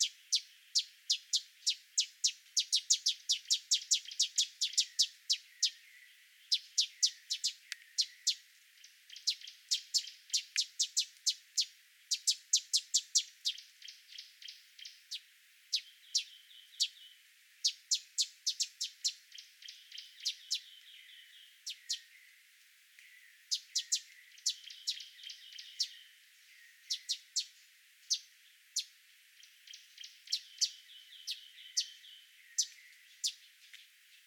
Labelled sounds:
Northern Double-collared Sunbird (Cinnyris reichenowi)
- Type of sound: call